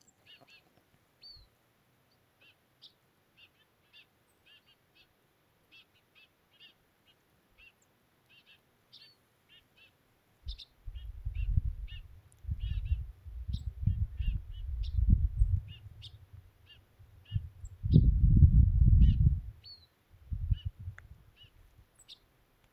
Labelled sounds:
Tibetan Snowfinch (Montifringilla henrici)
- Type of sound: call
- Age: adult
- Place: Yushu, Qinghai, China
- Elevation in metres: 4700
- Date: 2023-06-23 15:48